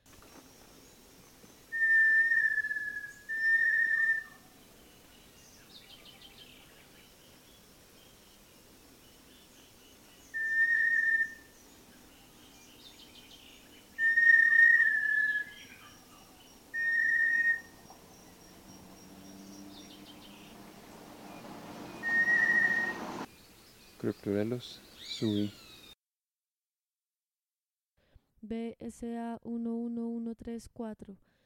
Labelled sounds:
Little Tinamou (Crypturellus soui)
- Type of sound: song
- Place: Caldas, Norcasia, Corregimiento de Norcasia-La Acacia-Campamento Miel 1, Colombia
- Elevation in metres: 571
- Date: 1994-03-16